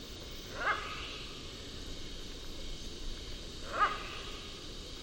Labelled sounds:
Knobbed Hornbill (Rhyticeros cassidix)
- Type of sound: call
- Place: Sulawesi: Tangkoko hills, Indonesia
- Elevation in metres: 90
- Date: 2017-07-30 09:00